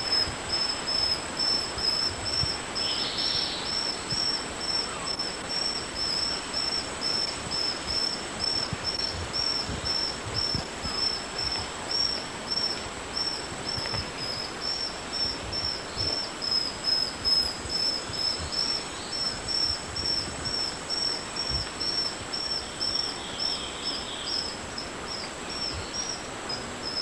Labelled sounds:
Cinnamon Neopipo (Neopipo cinnamomea)